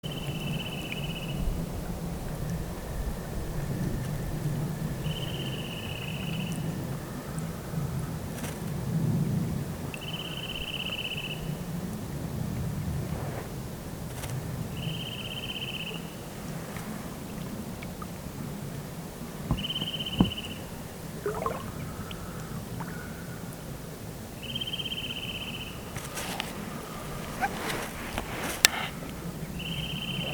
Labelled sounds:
Eurasian Nuthatch (Sitta europaea)
- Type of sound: song
- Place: Volzhsky District, Mari El Republic, Russian Federation
- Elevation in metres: 80
- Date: 2015-04-05 15:30